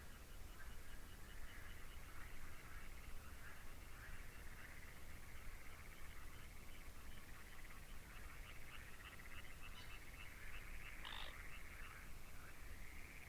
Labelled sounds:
Baillon's Crake (Zapornia pusilla)
- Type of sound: call